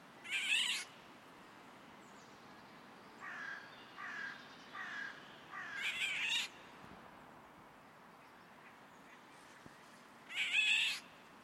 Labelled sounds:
Eurasian Golden Oriole (Oriolus oriolus)
- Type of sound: call
- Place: Bernissart, Hainaut, Région wallonne, Belgium
- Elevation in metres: 30
- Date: 2013-06-01 10:00
- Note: 0:03 Corvus corone, Sennheiser ME66